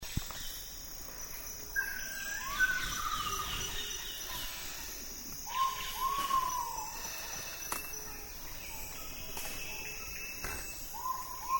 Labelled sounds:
Ivory-breasted Pitta (Pitta maxima)
- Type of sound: song
- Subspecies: maxima
- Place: Foli, Halmahera, Indonesia
- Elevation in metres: 150
- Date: 2011-08-21 06:55